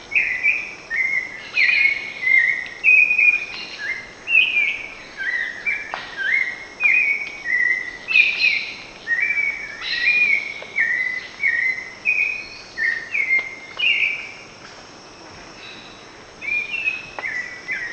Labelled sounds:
Hauxwell's Thrush (Turdus hauxwelli)
- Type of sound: song